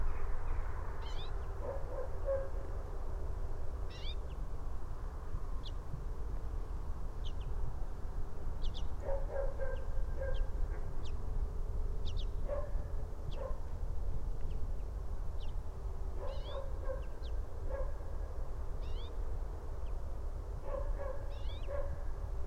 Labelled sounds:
Lesser Redpoll (Acanthis cabaret)
- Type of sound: flight call
- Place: Longford, Longford, County Longford, Ireland
- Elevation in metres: 50
- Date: 2021-11-22 11:00